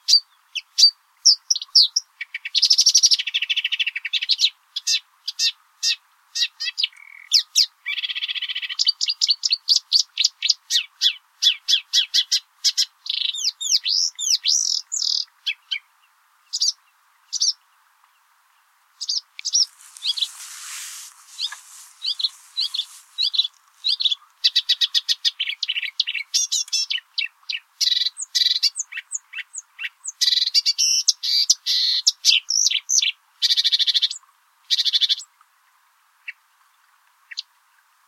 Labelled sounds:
Marsh Warbler (Acrocephalus palustris)
- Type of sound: song